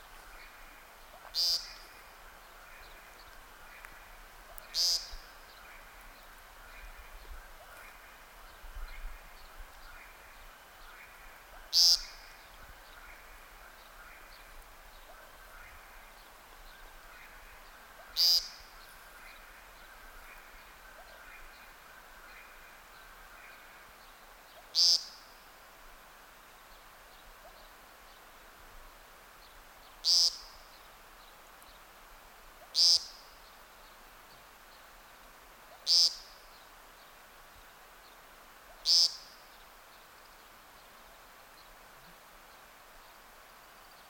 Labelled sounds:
American Woodcock (Scolopax minor)